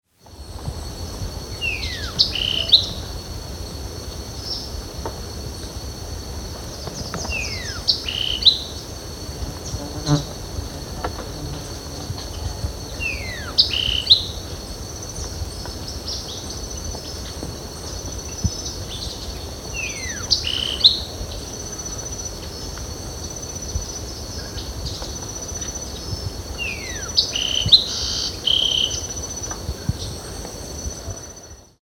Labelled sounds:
Bronze-green Euphonia (Euphonia mesochrysa)
- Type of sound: song
- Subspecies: mesochrysa
- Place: Morona-Santiago: e-slope Cord. de Cutucú: Uuntsuants, Ecuador
- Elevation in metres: 950
- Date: 2002-01-25 17:30